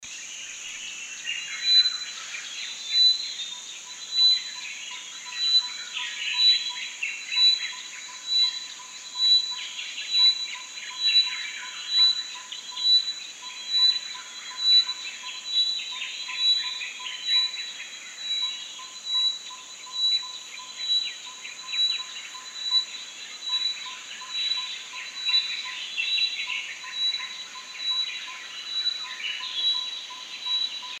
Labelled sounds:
Jameson's Wattle-eye (Platysteira jamesoni)
- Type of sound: song
- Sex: male
- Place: Rondo Retreat garden and nearby trail system, Kakamega Forest, Kakamega County, Kenya
- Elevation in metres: 1600
- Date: 2018-11-24 11:33